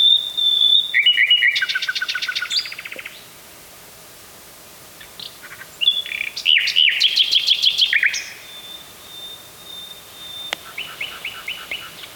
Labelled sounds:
Common Nightingale (Luscinia megarhynchos)
- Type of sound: song